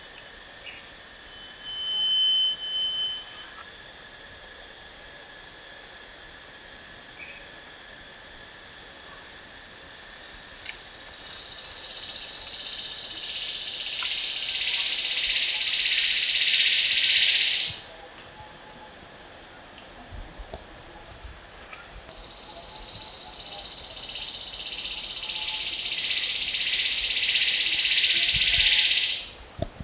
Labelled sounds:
Blue Jewel-babbler (Ptilorrhoa caerulescens)
- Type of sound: call, song
- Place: Nimbokrang, Papua, Indonesia
- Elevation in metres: 70
- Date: 2018-08-23 09:00